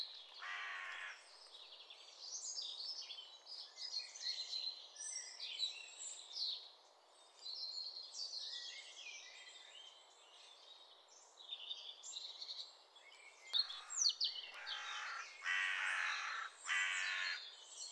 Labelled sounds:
Carrion Crow (Corvus corone)
- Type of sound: call
- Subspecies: corone
- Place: F44 - LA-CHAPELLE-SUR-ERDRE, center, France
- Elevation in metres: 30
- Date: 2023-12-28 08:20